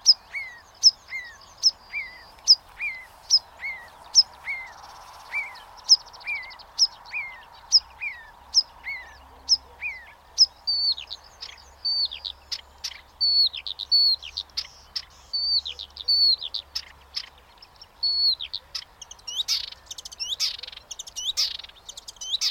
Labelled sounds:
Blyth's Reed Warbler (Acrocephalus dumetorum)
- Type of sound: song